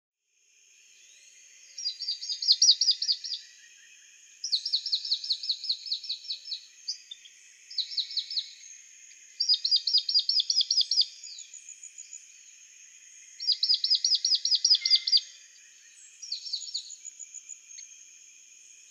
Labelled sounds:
Dot-winged Antwren (Microrhopias quixensis)
- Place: Mozeskreek area, W Suriname, Suriname
- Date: 2014-03-13 06:45